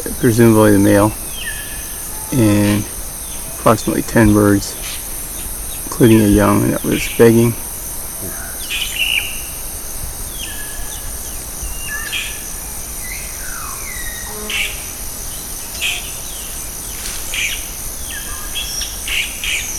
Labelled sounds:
White-eyed Starling (Aplonis brunneicapillus)